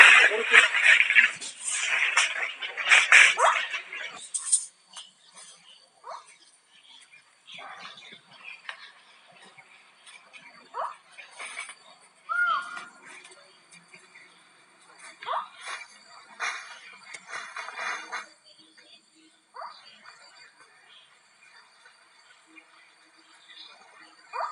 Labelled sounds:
Indian Scops Owl (Otus bakkamoena)
- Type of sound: song
- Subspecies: marathae
- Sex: male
- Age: adult
- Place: Payyavoor, Kannur, Kerala, India
- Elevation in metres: 50
- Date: 2022-06-17 06:30